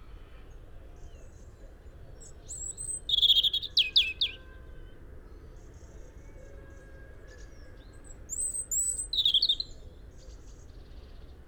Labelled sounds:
European Robin (Erithacus rubecula)
- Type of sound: song